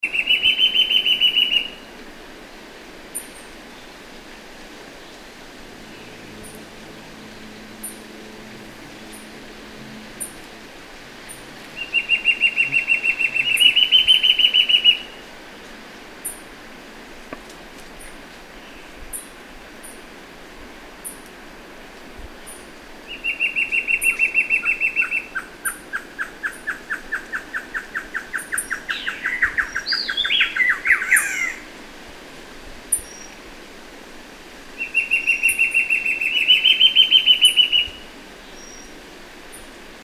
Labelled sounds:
East Amazonian Fire-eye (Pyriglena leuconota)
- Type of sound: canto
- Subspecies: pernambucensis
- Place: Mata do Pau Ferro, Areia-PB, Paraíba, Brazil
- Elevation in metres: 550
- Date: 2014-09-26 06:45
- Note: habitat:Mata Atlântica; recorder:Sony PCM-M10; microphone:Sennheiser ME-066; volume setting:??; weather:Nublado